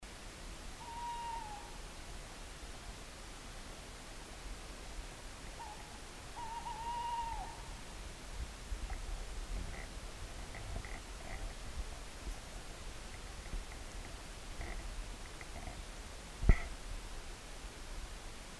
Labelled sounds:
Tawny Owl (Strix aluco)
- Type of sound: song
- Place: Haunstetter Wald, Schwaben, Bayern, Germany
- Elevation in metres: 500
- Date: 2017-06-17 22:30
- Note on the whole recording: Point 159, maybe same as XC375942. Editing: None. Equipment: Olympus WS-822 digital recorder with Audio-technica ATR 6550 shotgun